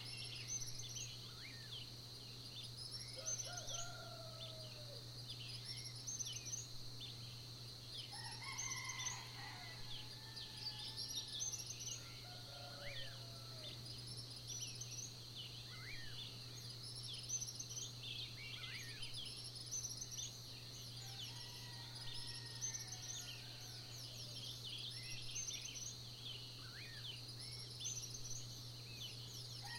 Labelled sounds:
Tropical Kingbird (Tyrannus melancholicus)
- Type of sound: dawn song
- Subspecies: melancholicus
- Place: Conservatória, Valença, Rio de Janeiro, Brazil
- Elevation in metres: 550
- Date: 2015-10-04 05:00